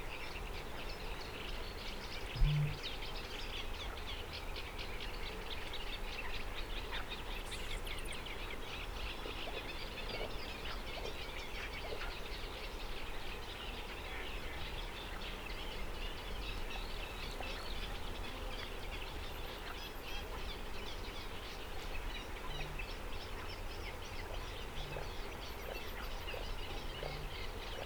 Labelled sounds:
Eurasian Bittern (Botaurus stellaris)
- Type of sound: song